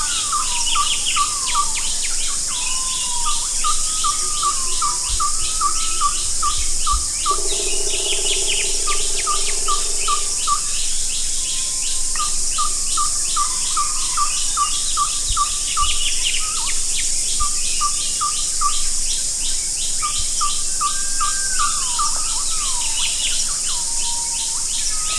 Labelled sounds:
Grey-faced Tit-Babbler (Mixornis kelleyi)
- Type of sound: song